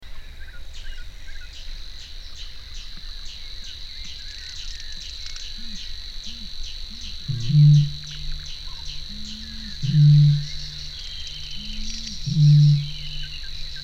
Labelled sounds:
Eurasian Bittern (Botaurus stellaris)
- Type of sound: song
- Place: Zajky, Poland
- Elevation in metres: 110
- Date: 2012-05-03 3:55
- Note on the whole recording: Voice from reeds adjacent to wet meadows. About 30 sec. cutted out to get under 3 MB